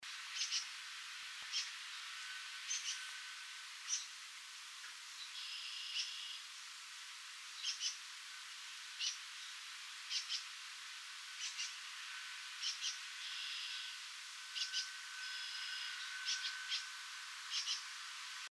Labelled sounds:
Red-winged Blackbird (Agelaius phoeniceus)
- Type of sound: call
- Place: Paint Creek Trail--Gallagher to Gunn, Oakland County, Michigan, United States
- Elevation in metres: 260
- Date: 2016-06-09 10:30